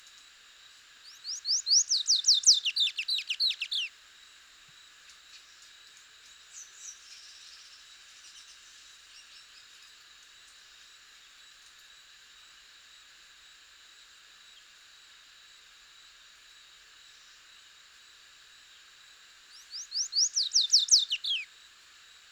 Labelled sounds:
Cinnamon-rumped Seedeater (Sporophila torqueola)
- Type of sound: song
- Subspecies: torqueola
- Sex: male
- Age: adult
- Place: SAn Agustin Etla, Lombriabono, Mexico
- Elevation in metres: 1700
- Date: 2020-08-22 08:30